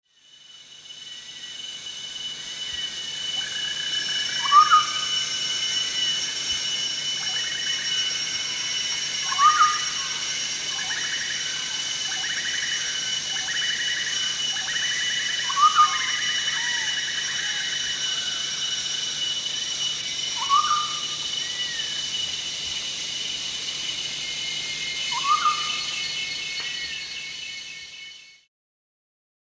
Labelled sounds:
Sunda Scimitar Babbler (Pomatorhinus bornensis)
- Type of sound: song
- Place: Danum Valley, Sabah, Borneo, Malaysia
- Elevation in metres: 240